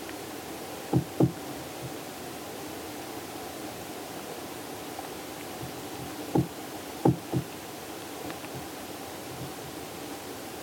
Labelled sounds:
Black Woodpecker (Dryocopus martius)
- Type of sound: drumming